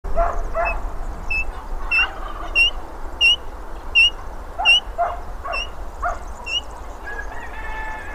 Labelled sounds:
Black-winged Kite (Elanus caeruleus)
- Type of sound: call, flight call
- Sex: female, male
- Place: espartinas, sevilla, andalucía, Spain
- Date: 2017-01-07